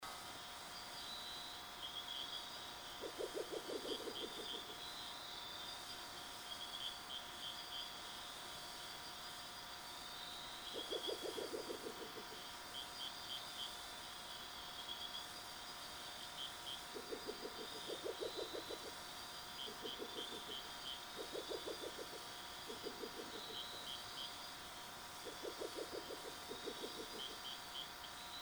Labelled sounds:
Spectacled Owl (Pulsatrix perspicillata)
- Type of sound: song
- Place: Rio Bravo Research Area, Orange Walk Dist., Belize
- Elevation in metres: 100
- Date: 1994-03-03
- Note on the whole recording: Song duet from pair